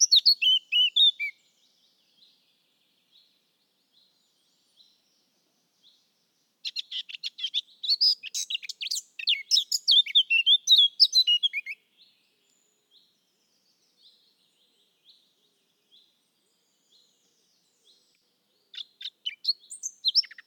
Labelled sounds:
Eurasian Blackcap (Sylvia atricapilla)